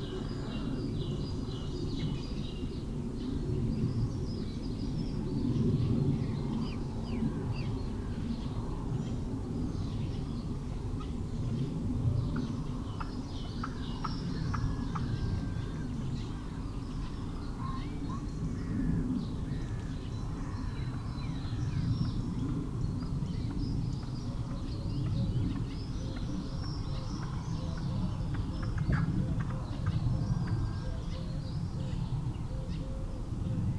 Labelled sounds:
Red-legged Partridge (Alectoris rufa)
- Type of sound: call